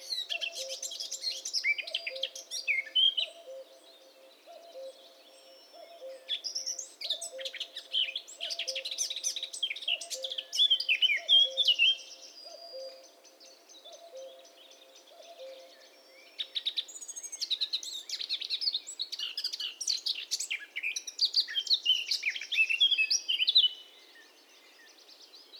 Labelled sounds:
Eurasian Blackcap (Sylvia atricapilla)
- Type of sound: song